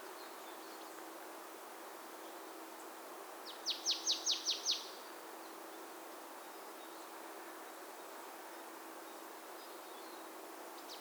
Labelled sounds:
Marsh Tit (Poecile palustris)
- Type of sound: song